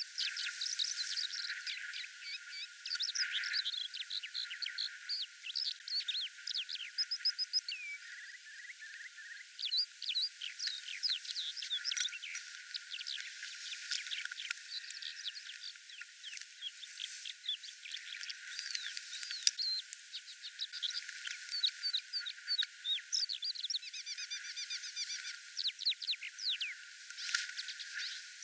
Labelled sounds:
White-winged Lark (Alauda leucoptera)
- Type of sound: song
- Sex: male
- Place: Ayteke Bi District, Aktobe, Kazakhstan
- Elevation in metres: 240
- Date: 2014-04-28 13:30